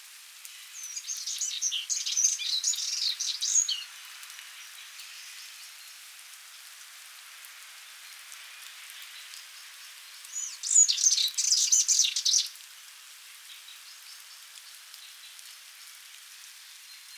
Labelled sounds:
Moltoni's Warbler (Curruca subalpina)
- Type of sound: song